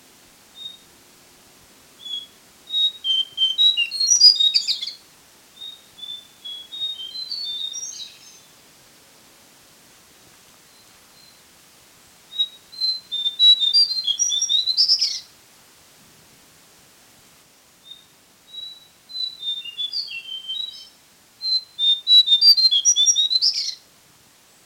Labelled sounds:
Lesser Shortwing (Brachypteryx leucophris)
- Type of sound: song
- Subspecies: leucophris
- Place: Gunung Tangkuban Parahu, Lembang, Bandung Barat, Jawa Barat, Indonesia
- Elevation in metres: 1700
- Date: 1997-11-27 12:00